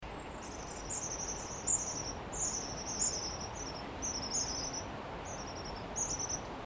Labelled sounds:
Silver-throated Bushtit (Aegithalos glaucogularis)
- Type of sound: call
- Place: Olympic Forest Park, Beijing, China
- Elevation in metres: 40
- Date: 2021-11-09 12:00